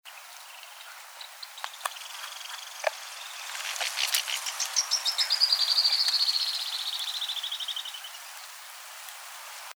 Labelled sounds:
Berlepsch's Canastero (Asthenes berlepschi)
- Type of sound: song
- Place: Upper Sorata valley, La Paz, Bolivia
- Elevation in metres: 3500
- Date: 2009-09-26 14:00
- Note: Long song in response to playback from one of three individuals